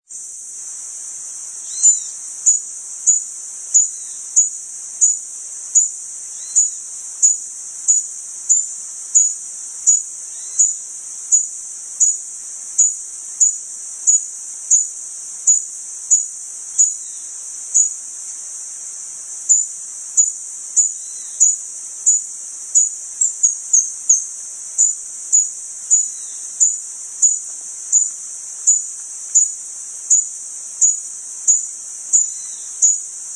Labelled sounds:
White-bellied Hummingbird (Elliotomyia chionogaster)
- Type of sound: song
- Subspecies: hypoleuca
- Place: Hotel Selva Montana, Quebrada de San Lorenzo, Salta, Salta, Argentina
- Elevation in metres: 1700
- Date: 2006-06-18